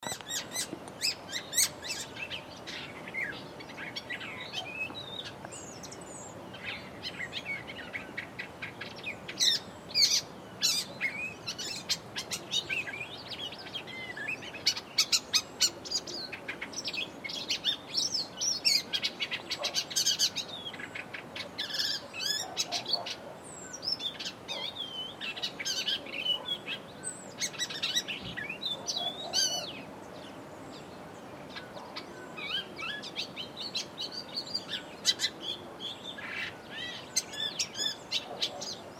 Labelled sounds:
Icterine Warbler (Hippolais icterina)
- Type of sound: song
- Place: Grahamstown, Western District, Eastern Cape, South Africa
- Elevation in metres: 600
- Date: 2019-01-20 06:30
- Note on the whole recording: The typical warbling call of an Icterine Warbler in southern Africa. This bird is out of range and very far south of its normal range. It has spent 2 months in my neighbourhood. Its song seems to include some mimicry like snippets of Terrestrial Brownbul